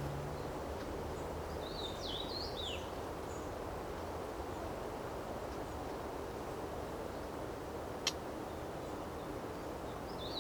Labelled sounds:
Common Rosefinch (Carpodacus erythrinus)
- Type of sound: song